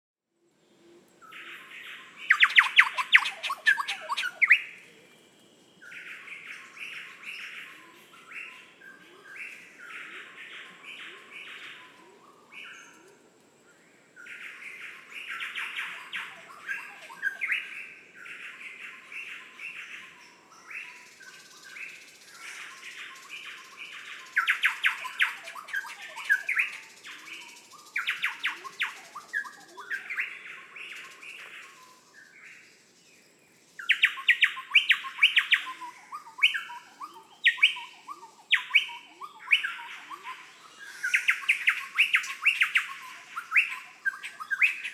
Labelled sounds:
Chowchilla (Orthonyx spaldingii)
- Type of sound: song
- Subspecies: spaldingii
- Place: Wooroonooran, Tablelands Regional, Queensland, Australia
- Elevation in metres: 700
- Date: 2020-01-17 08:00